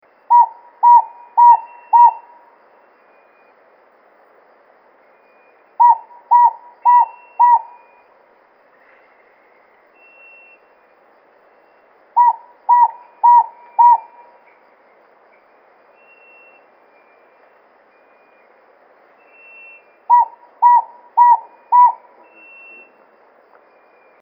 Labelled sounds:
Rainforest Scops Owl (Otus rutilus)
- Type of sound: song
- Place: Montagne d'Ambre National Park, Madagascar
- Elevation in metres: 1100
- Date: 2012-10-14